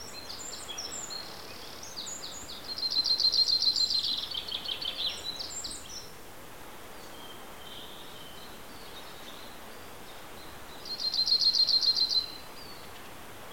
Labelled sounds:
Cirl Bunting (Emberiza cirlus)
- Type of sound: song